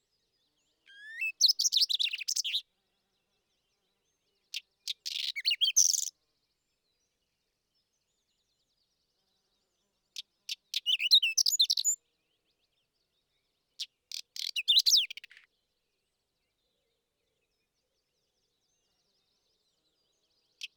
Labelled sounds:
Whinchat (Saxicola rubetra)